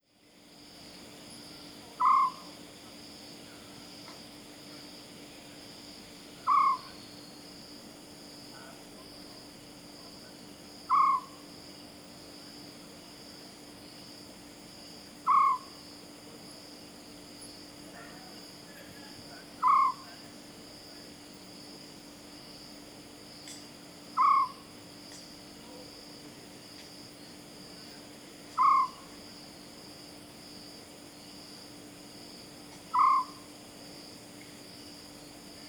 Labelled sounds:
African Scops Owl (Otus senegalensis)
- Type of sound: song
- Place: Satara Camp, Kruger National Park (near Kruger Park), Ehlanzeni, Mpumalanga, South Africa
- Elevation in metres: 280
- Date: 2017-03-14 21:51